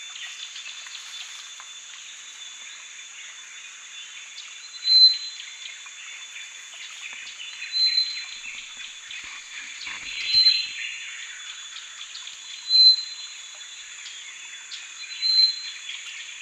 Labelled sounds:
Jameson's Wattle-eye (Platysteira jamesoni)
- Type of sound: song